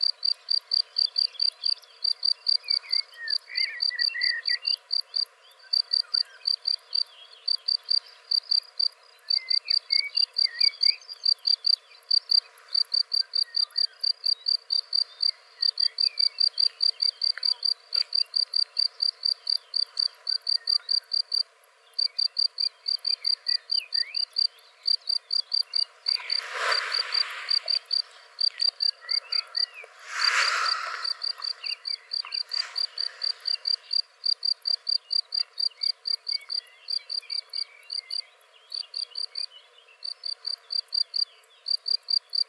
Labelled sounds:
Field Cricket (Gryllus campestris)
- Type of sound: song